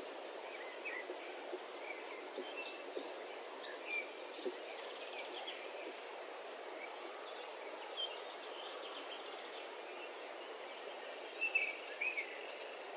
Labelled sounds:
Dunnock (Prunella modularis)
- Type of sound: call